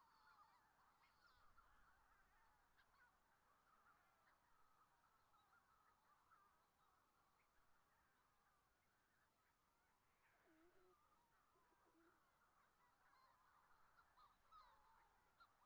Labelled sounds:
Manx Shearwater (Puffinus puffinus)